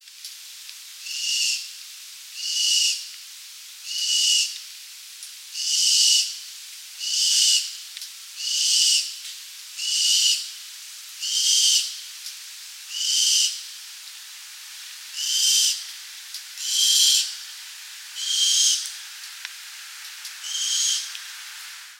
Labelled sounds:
Western Barn Owl (Tyto alba)
- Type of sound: call
- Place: Karlsruhe (near Eggenstein-Leopoldshafen), Karlsruhe, Baden-Württemberg, Germany
- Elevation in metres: 110
- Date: 2017-10-01 05:30